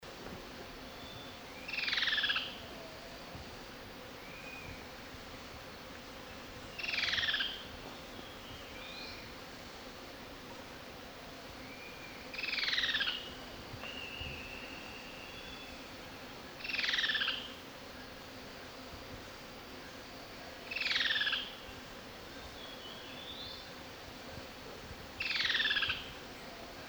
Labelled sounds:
Buff-throated Foliage-gleaner (Automolus ochrolaemus)
- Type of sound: song
- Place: Rio Bravo Research Area, Orange Walk Dist., Belize
- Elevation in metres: 100
- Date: 1994-02-17
- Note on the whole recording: Natural song at dawn